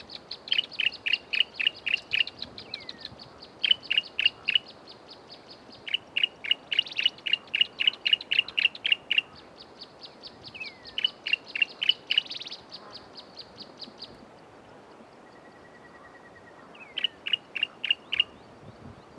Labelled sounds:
Bar-throated Apalis (Apalis thoracica)
- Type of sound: song
- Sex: male
- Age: adult
- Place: Aberdeen Plain, Western District, Eastern Cape, South Africa
- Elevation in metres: 440
- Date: 2020-02-09 11:00
- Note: Bird seen and heard calling from bushes in a drainage line in the southern Karoo in mid summer